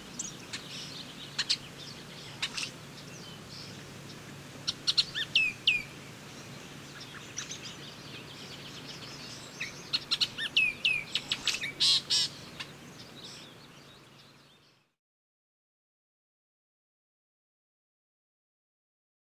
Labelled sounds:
Bullock's Oriole (Icterus bullockii)
- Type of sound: song